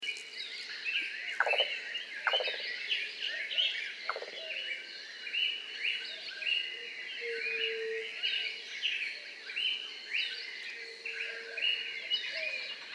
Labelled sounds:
Yellow-billed Cuckoo (Coccyzus americanus)
- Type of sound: call, song
- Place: Cañón Cieneguilla, Alamos, Sonora, MX, Mexico
- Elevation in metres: 400
- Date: 2019-07-25 05:28